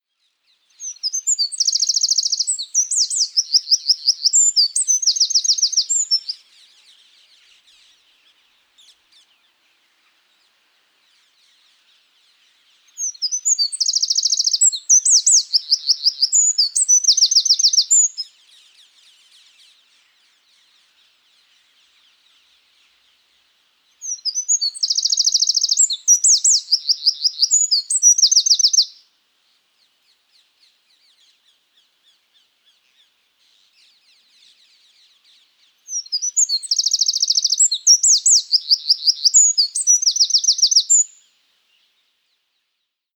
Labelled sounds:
Eurasian Wren (Troglodytes troglodytes)
- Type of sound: song
- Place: Düsseldorf, Rheinland, Nordrhein-Westfalen, Germany
- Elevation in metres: 40
- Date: 2018-01-04 17:07